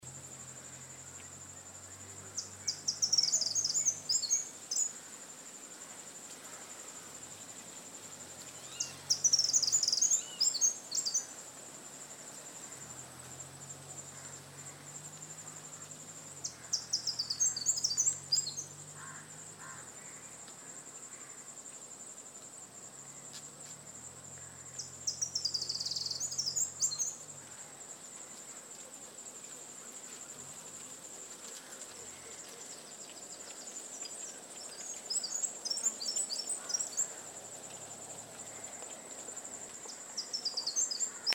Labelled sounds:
Amethyst Sunbird (Chalcomitra amethystina)
- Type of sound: song
- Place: Jozani, Kati, Unguja South Region, Tanzania
- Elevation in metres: 10
- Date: 2019-10-02 16:00
- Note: I am not hundred percent sure of the identity as I just got glimpses of this bird